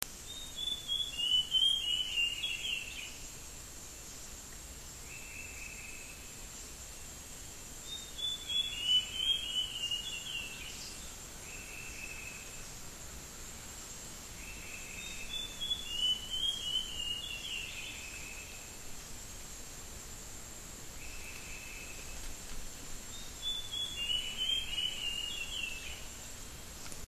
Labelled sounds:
Blue-black Grosbeak (Cyanoloxia cyanoides)
- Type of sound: song
- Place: Cerro de la Paz, nr. Serrania de los Yariguies, mun. Zapatoca Santande, Colombia
- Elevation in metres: 1000